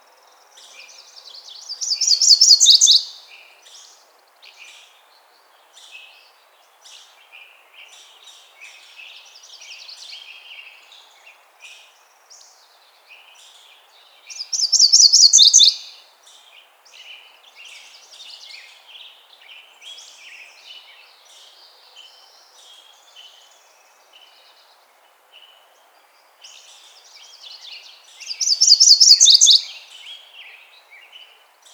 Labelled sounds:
MacGillivray's Warbler (Geothlypis tolmiei)
- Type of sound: song
- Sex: male
- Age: adult
- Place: Little Pend Oreille NWR, Stevens County, Washington, United States
- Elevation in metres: 1100
- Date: 2021-05-17 07:09
- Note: Bird singing in a small bush 2 meters off ground in a mixed brush, aspen, evergreen habitat